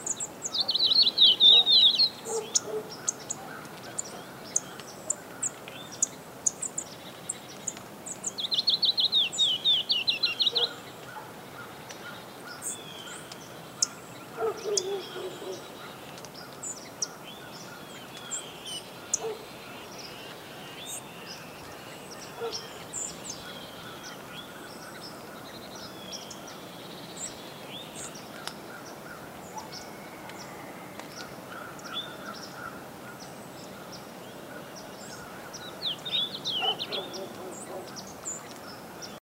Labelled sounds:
Red Fox Sparrow (Passerella iliaca)
- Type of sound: call, song
- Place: Seven Islands Wildlife Refuge, Knoxville, Tennessee, United States
- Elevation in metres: 200
- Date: 2011-10-26
- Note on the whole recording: Some atempted song by some wintering birds